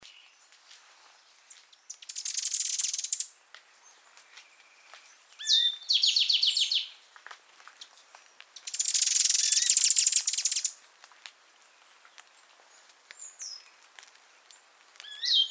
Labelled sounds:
Superciliaried Hemispingus (Thlypopsis superciliaris)
- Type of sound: song
- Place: Carpish Tunnel track, Huanuco, Peru
- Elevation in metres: 2700
- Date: 2012-06-08 06:45
- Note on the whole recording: Probably natural song from a pair about 6m up in second growth forest near Tingo Maria side of tunnel